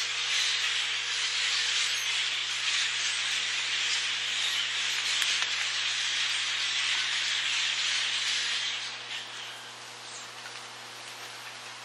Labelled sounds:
Common Grackle (Quiscalus quiscula)